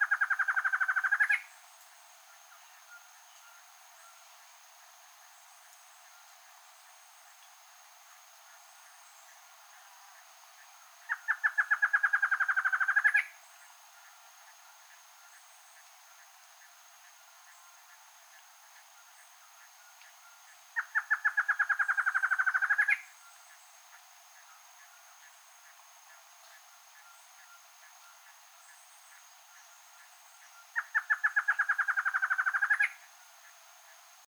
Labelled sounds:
Acre Antshrike (Thamnophilus divisorius)
- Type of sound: song